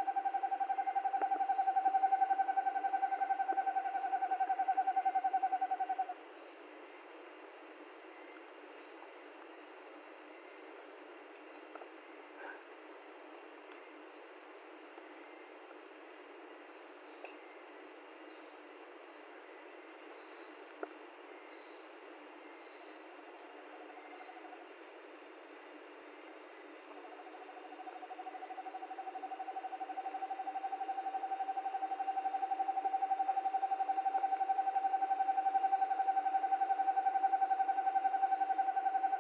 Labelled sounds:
Black-capped Screech Owl (Megascops atricapilla)
- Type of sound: song